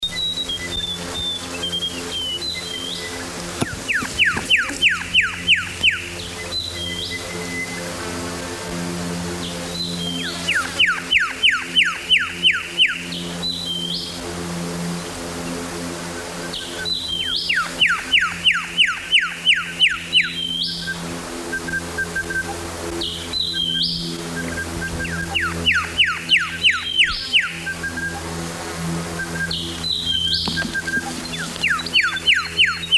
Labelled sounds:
Red-lored Whistler (Pachycephala rufogularis)
- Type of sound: song
- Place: Round Hill NR, New South Wales, Australia
- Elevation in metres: 180
- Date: 1988-09-26 10:30